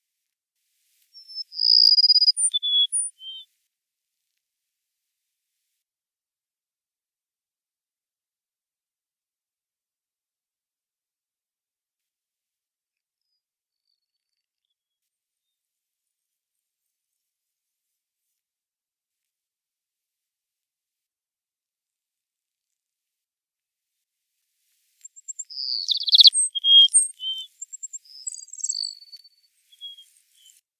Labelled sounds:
Cassin's Sparrow (Peucaea cassinii)
- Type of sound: song